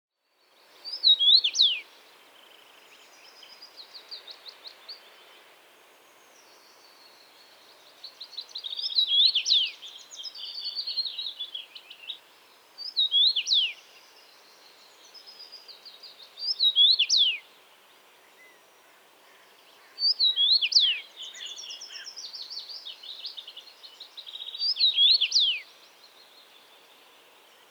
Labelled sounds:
Common Rosefinch (Carpodacus erythrinus)
- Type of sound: song
- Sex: male
- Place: Nes, Ringsaker, County of Hedmark, Norway
- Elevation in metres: 260
- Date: 2018-05-12 10:00